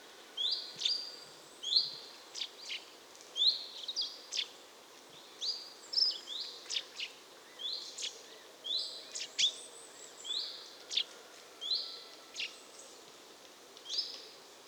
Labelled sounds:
Common Chaffinch (Fringilla coelebs)
- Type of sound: call
- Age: juvenile
- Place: Rochefort-en-Yvelines, Yvelines, Île-de-France, France
- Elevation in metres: 110
- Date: 2020-08-08 06:00